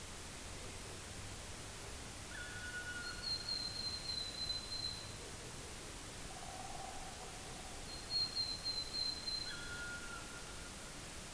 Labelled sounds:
Willow Tit (Poecile montanus)
- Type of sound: song